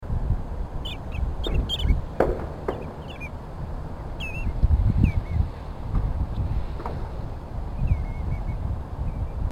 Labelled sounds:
Common Redshank (Tringa totanus)
- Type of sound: call
- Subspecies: robusta
- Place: Rainham Marshes RPSB, Essex, England, United Kingdom
- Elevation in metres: 0
- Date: 2019-11-30 14:00
- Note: Several birds calling from mudflats next to the River Thames